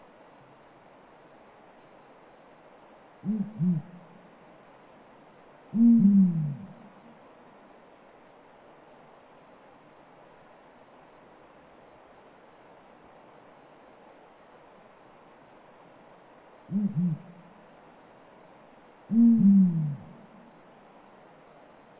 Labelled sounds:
Blakiston's Fish Owl (Bubo blakistoni)
- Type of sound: duet